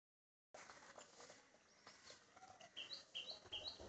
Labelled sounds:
Common Tailorbird (Orthotomus sutorius)
- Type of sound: call, song
- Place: Silchar, Cachar, Assam, India
- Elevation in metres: 20
- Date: 2018-02-14 08:30
- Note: unable to identify the bird. pls help. found in urban area of silchar